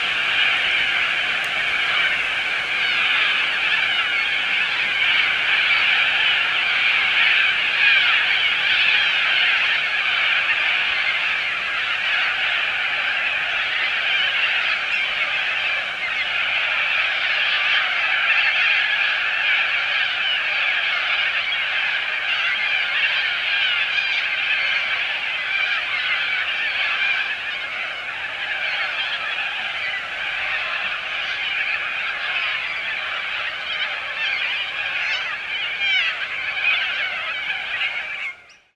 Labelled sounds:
Little Corella (Cacatua sanguinea)
- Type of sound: call